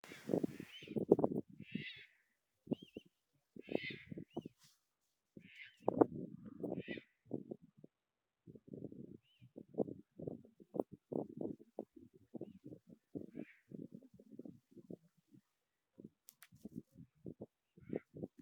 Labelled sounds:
Caspian Tern (Hydroprogne caspia)
- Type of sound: call, flight call
- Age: juvenile
- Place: Hansville, Kitsap County, Washington, United States
- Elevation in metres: 0
- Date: 2018-09-06 11:00
- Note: Recording was not modified. Habitat: Foulweather Bluff Nature Preserve. Marshy wetlands that open to a beach on the Puget Sound. Sand and rock covered beach bordered by high bluffs on either side. Tide was out. Marsh is inaccessible. Behavior: Two individuals flying overhead from the sound towards the marsh. Juvenile begging cry followed immediately by adult call. Birds were together, seemed the one was following or chasing the other. Plumage: Adult was in normal Caspian Tern plumage. Didn't get excellent look at second as they were pretty high up. Sex: Unknown